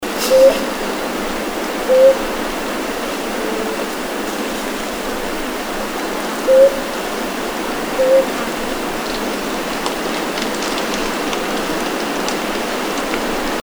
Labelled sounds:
Blue Ground Dove (Claravis pretiosa)
- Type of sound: canto
- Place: Sítio Sapupara, Maranguape-CE, Ceará, Brazil
- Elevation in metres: 100
- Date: 2014-06-13 11:50